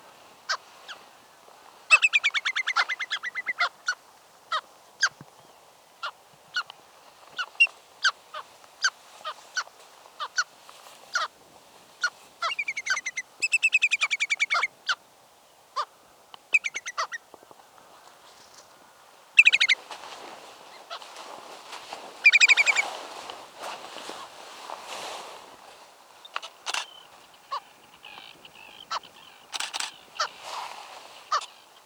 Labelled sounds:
Parasitic Jaeger (Stercorarius parasiticus)
- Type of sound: alarm call
- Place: Eastern Region, Iceland
- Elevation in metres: 10
- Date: 2018-08-02 20:00